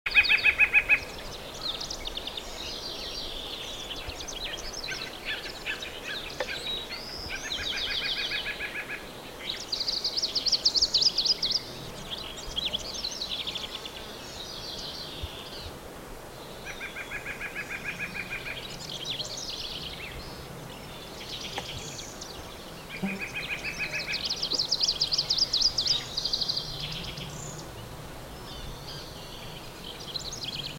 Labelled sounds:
White-breasted Nuthatch (Sitta carolinensis)
- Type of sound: call
- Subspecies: nelsoni
- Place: Slate Creek Divide, Gila County, Arizona, United States
- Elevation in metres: 1900
- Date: 2014-05-26 10:24